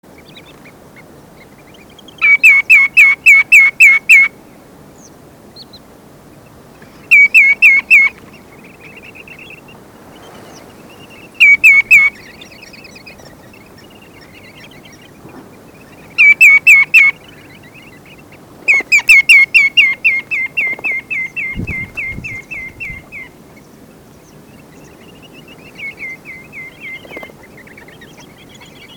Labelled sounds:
Common Greenshank (Tringa nebularia)
- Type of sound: call
- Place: Novocheboksarsk, gorod Novocheboksarsk, Chuvashia, Russian Federation
- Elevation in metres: 80
- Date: 2014-08-10 08:30